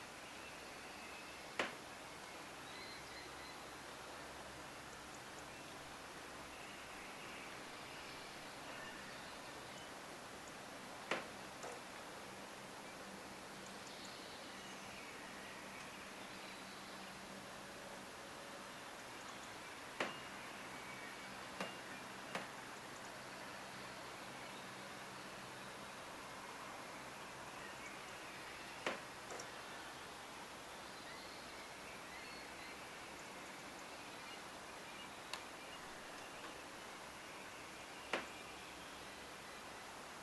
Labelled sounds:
Little Grebe (Tachybaptus ruficollis)
- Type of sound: flight call